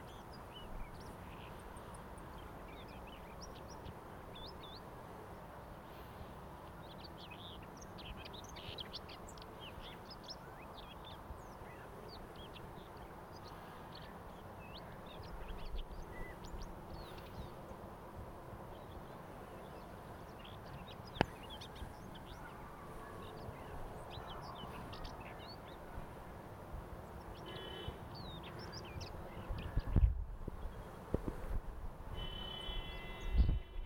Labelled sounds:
Common Whitethroat (Curruca communis)
- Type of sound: song